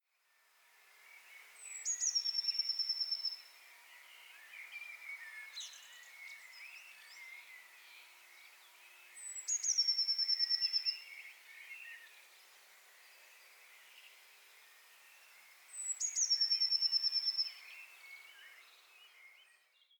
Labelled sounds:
Eurasian Blue Tit (Cyanistes caeruleus)
- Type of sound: song
- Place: Panazol, Haute-Vienne, Nouvelle-Aquitaine, France
- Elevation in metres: 300
- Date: 2020-03-21 06:20